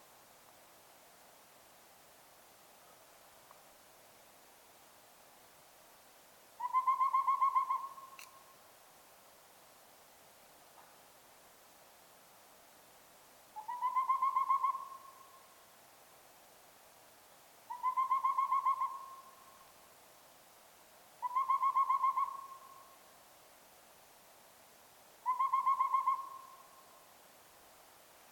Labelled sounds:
Boreal Owl (Aegolius funereus)
- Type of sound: song